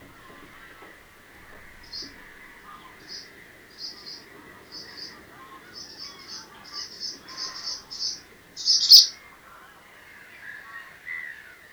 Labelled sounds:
Barn Swallow (Hirundo rustica)
- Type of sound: flight call
- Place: Hjälstaviken, Husby-Sjutolft, Uppland, Sweden
- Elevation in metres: 0
- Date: 2023-06-05 20:30